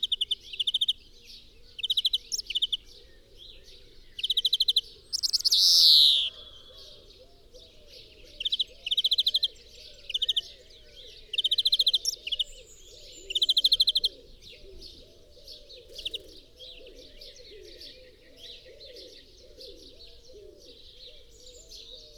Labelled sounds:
European Greenfinch (Chloris chloris)
- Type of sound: call